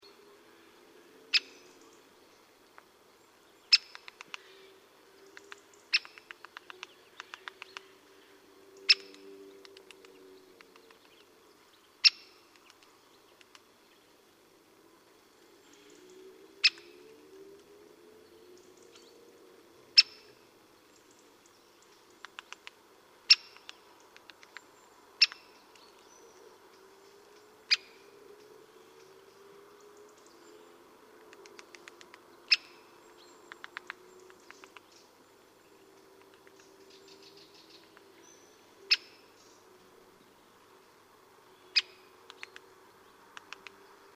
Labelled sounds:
Great Spotted Woodpecker (Dendrocopos major)
- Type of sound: call
- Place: Esparreguera, Baix Llobregat, Catalunya, Spain
- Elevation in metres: 240
- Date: 2020-12-13 10:00